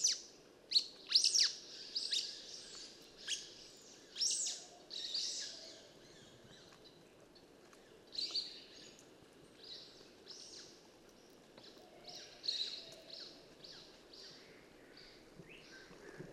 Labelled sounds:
Sulphur-bellied Flycatcher (Myiodynastes luteiventris)
- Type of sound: call